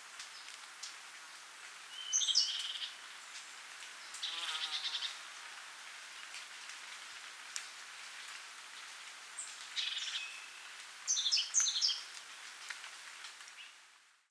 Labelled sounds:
African Blue Tit (Cyanistes teneriffae)
- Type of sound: song